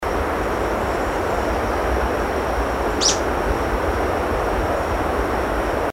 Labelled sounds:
Tawny-breasted Myiobius (Myiobius villosus)
- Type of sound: call
- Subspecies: clarus
- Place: Zamora-Chinchipe: near Panguri, Ecuador
- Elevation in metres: 1685
- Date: 2006-09-23 16:45